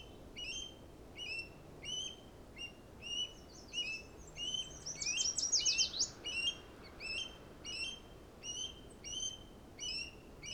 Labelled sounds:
Western Osprey (Pandion haliaetus)
- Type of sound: call